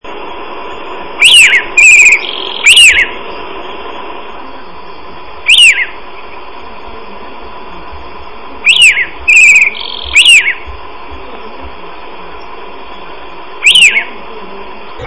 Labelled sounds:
Striped Laughingthrush (Trochalopteron virgatum)
- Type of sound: call
- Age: adult
- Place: Kanpetlet, Mindat, Chin State, Myanmar
- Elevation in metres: 2100
- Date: 2009-03-20 06:30